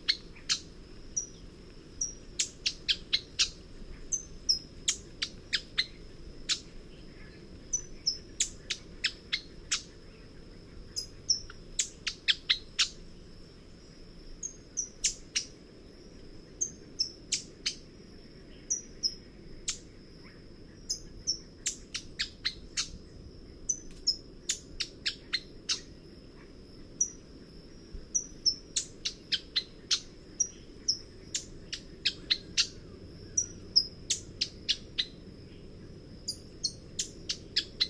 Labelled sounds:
Moheli Brush Warbler (Nesillas mariae)
- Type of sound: call